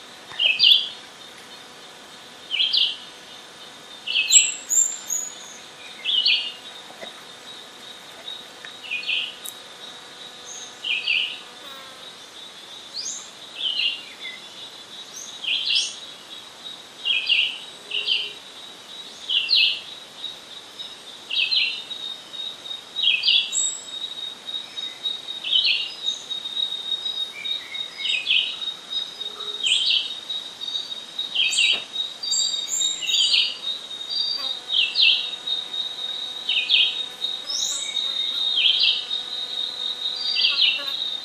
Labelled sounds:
Chivi Vireo (Vireo chivi)
- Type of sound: song
- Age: adult
- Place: Maceió, Maceió, State of Alagoas, Brazil
- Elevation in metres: 60
- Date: 2022-01-08 7:25